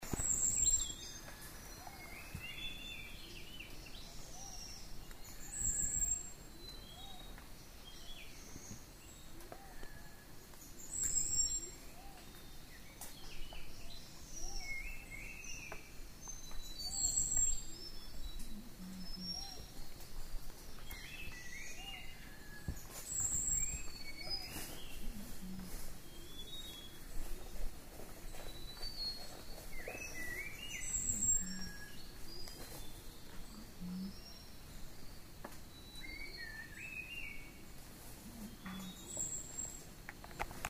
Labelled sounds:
Sulawesi Bush Warbler (Locustella castanea)
- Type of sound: song
- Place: Gunung Ambang, Sulawesi, Indonesia
- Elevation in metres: 1300
- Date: 2011-08-17 07:00